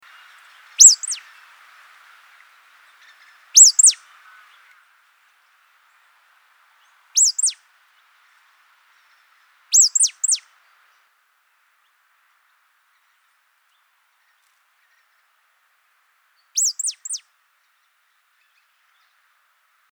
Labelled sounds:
Black-chested Sparrow (Peucaea humeralis)
- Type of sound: song
- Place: Microondas La Cumbre, Colima, Mexico
- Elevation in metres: 450
- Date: 2015-04-04 17:31